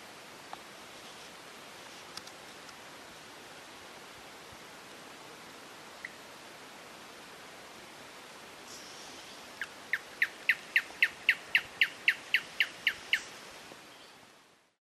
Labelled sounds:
Elegant Crescentchest (Melanopareia elegans)
- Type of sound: song